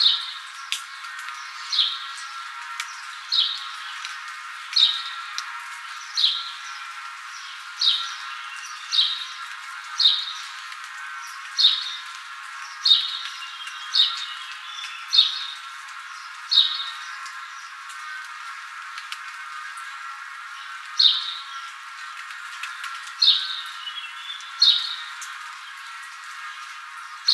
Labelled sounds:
House Sparrow (Passer domesticus)
- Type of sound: song